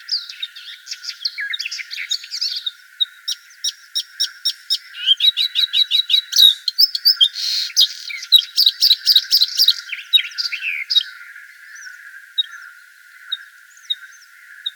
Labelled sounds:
Bluethroat (Luscinia svecica)
- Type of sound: song